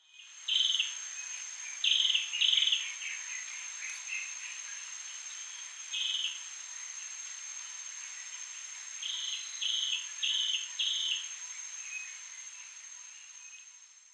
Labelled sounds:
Mountain Masked Apalis (Apalis personata)
- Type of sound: song
- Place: Kibira Forest NP (Teza), Burundi
- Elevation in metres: 2200
- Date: 2019-07-14 10:30